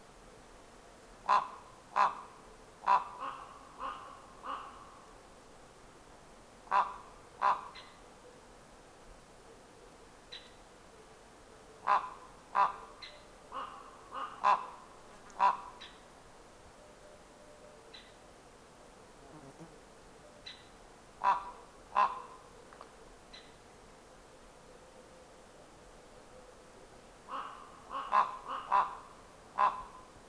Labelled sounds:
Northern Raven (Corvus corax)
- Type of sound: call